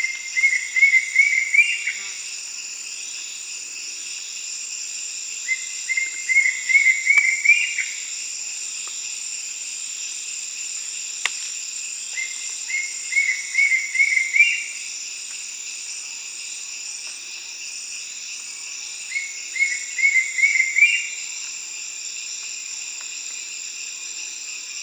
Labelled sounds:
Bright-rumped Attila (Attila spadiceus)
- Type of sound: song